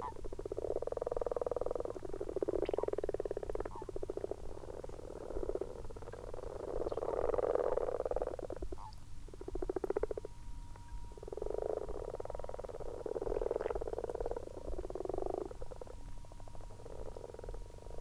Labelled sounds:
Common Frog (Rana temporaria)
- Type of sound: advertisement call